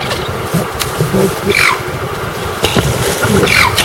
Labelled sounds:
Black-throated Magpie-Jay (Calocitta colliei)
- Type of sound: call
- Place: Palo Injerto, Reserva Monte Mojino, Álamos, Sonora, Mexico
- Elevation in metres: 400
- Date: 2013-12-17 09:00
- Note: Small flock along road in tropical deciduous forest habitat. Amplification, low and high pass filters used in Audacity. Same birds as XC288912